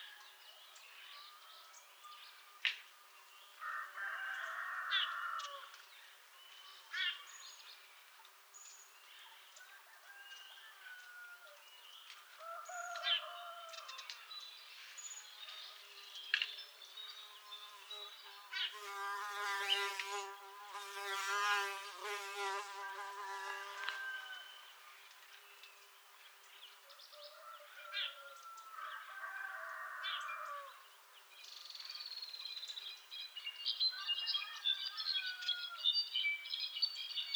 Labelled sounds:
Black-vented Oriole (Icterus wagleri)
- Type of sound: call